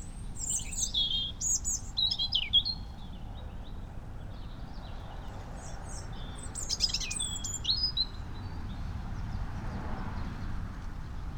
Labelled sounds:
European Robin (Erithacus rubecula)
- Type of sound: song